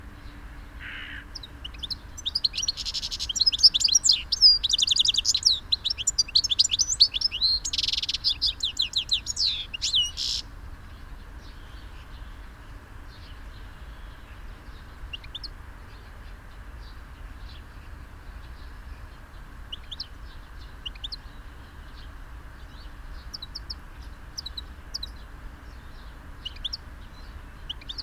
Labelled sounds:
European Goldfinch (Carduelis carduelis)
- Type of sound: song
- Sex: male
- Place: Toulouse, Haute-Garonne, Occitanie, France
- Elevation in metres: 150
- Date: 2018-03-28 09:00